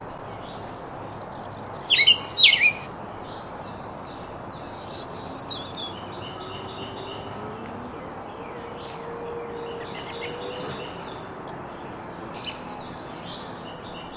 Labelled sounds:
Black-throated Green Warbler (Setophaga virens)
- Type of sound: song
- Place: Sharp's Ridge Memorial Park, Knoxville, Tennessee, United States
- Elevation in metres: 400
- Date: 2014-05-03 09:30